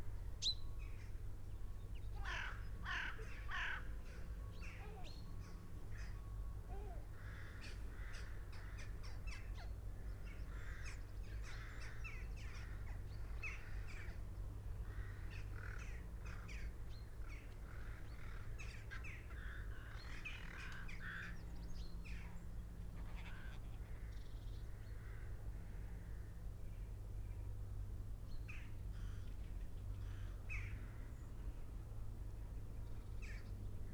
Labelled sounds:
Rook (Corvus frugilegus)
- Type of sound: call, flight call, wing beats
- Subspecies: frugilegus
- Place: Ryedale District (near Helperthorpe), North Yorkshire, England, United Kingdom
- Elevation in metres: 80
- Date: 2024-01-08 09:07